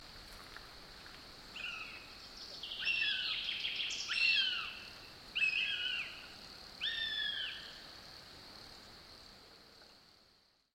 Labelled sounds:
Northern Goshawk (Accipiter gentilis)
- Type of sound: call
- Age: juvenile
- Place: Poitiers, Vienne, Nouvelle-Aquitaine, France
- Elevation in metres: 110
- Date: 2018-07-18 20:30